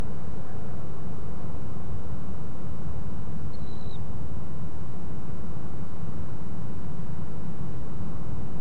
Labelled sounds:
Dunlin (Calidris alpina)
- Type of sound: nocturnal flight call
- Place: Tory Island, County Donegal, County Donegal, Ireland
- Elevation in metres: 10
- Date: 2021-10-11 02:00